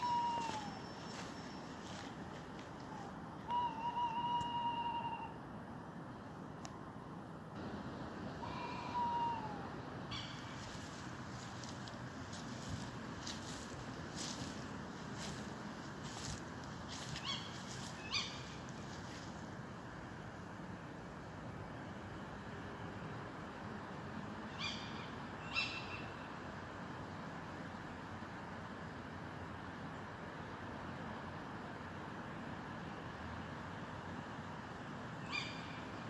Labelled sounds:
Tawny Owl (Strix aluco)